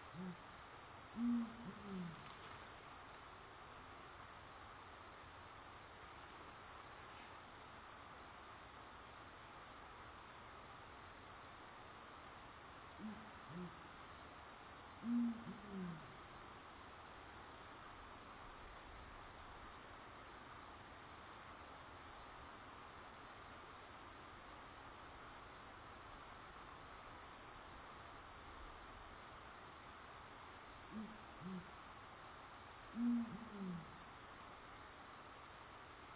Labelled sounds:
Blakiston's Fish Owl (Bubo blakistoni)
- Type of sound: duet